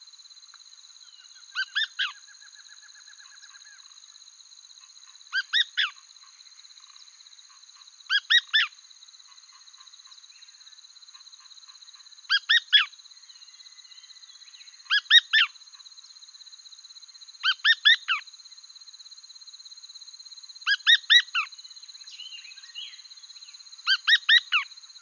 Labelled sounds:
Rufous-breasted Spinetail (Synallaxis erythrothorax)
- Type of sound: song
- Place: Calakmul Municipality, Campeche, Mexico
- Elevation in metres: 190
- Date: 2016-08-18 08:00